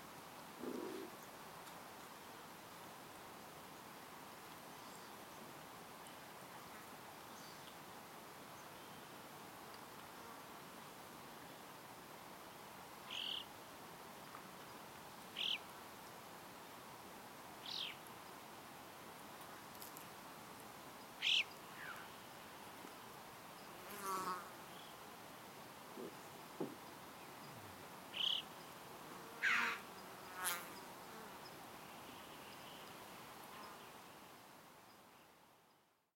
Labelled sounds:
Alpine Chough (Pyrrhocorax graculus)